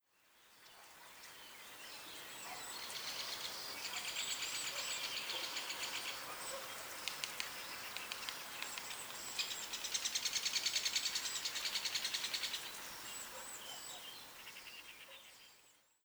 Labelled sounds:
Great Spotted Woodpecker (Dendrocopos major)
- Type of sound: call, bickering
- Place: Sant'Egidio alla Vibrata, TE, Italy
- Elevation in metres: 240
- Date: 2018-04-18 18:30